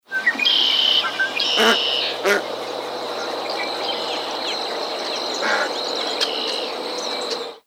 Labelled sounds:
American White Ibis (Eudocimus albus)
- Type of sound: flight call
- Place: Pintail Loop, Cameron Prairie NWR, Cameron Parish, LA, United States
- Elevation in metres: 0
- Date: 2017-04-13 06:30
- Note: Natural vocalizations from a bird flying over freshwater marsh